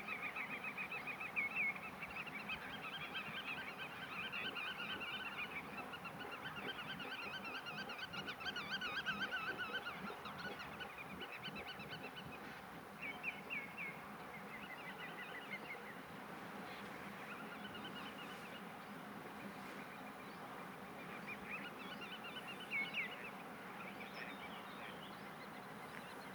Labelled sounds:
Black-tailed Godwit (Limosa limosa)
- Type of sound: flight call